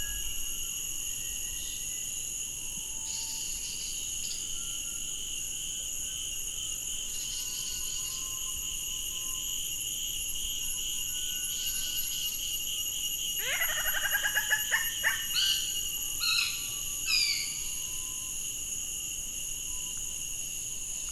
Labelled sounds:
Micronesian Megapode (Megapodius laperouse)
- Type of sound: song